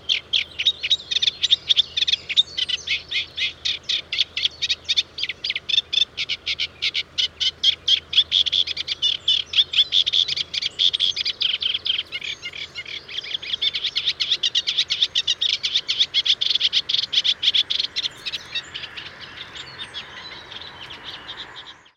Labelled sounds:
Eurasian Reed Warbler (Acrocephalus scirpaceus)
- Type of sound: song